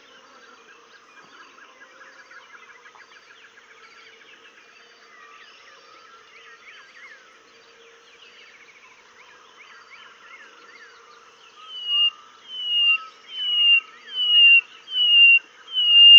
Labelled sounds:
White-bellied Seedeater (Sporophila leucoptera)
- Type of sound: song